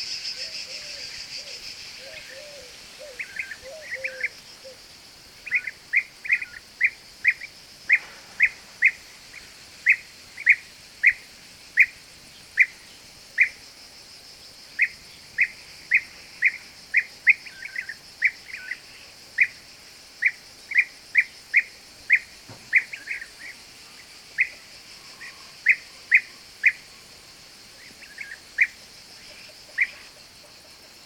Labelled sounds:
European Bee-eater (Merops apiaster)
- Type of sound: call